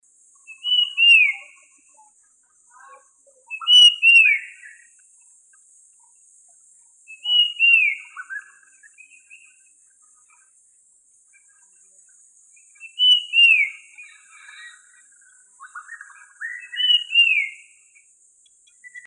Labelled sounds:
Puff-throated Babbler (Pellorneum ruficeps)
- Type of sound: call
- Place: Castlerock, Uttara Kannada, Karnataka, India
- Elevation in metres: 600
- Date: 2000-12-03 09:00
- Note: This is territorial call. Probably male bird found giving calls hours together from specific location